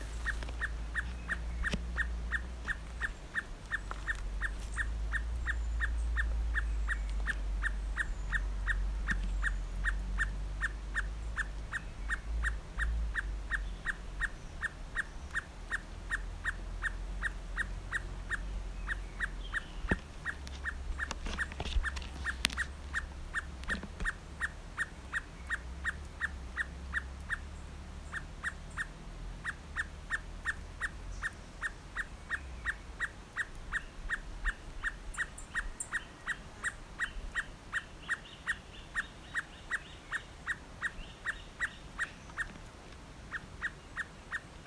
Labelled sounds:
Blackish Tapaculo (Scytalopus latrans)